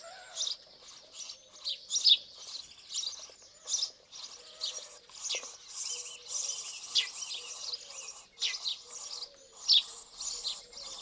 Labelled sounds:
Eurasian Tree Sparrow (Passer montanus)